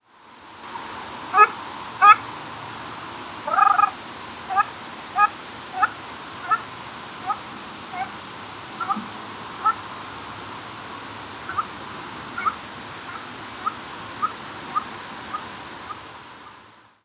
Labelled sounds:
Ruddy Shelduck (Tadorna ferruginea)
- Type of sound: call, flight call
- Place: Oberbipp, Wangen, Bern, Switzerland
- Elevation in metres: 480
- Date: 2016-05-15 08:01